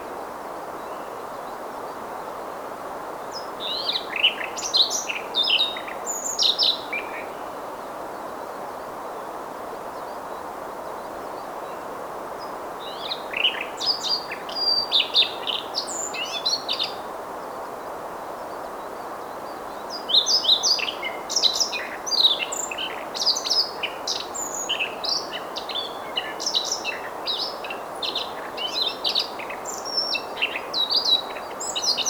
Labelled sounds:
Siberian Rubythroat (Calliope calliope)
- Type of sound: song